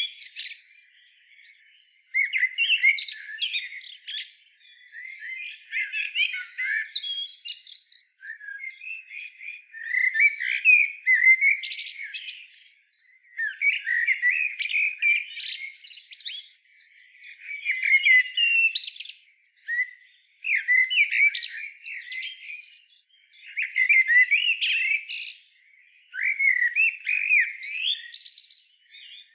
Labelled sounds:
Common Blackbird (Turdus merula)
- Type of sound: song